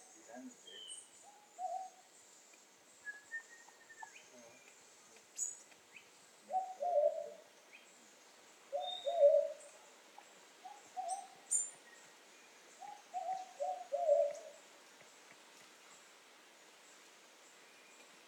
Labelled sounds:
Plumbeous Pigeon (Patagioenas plumbea)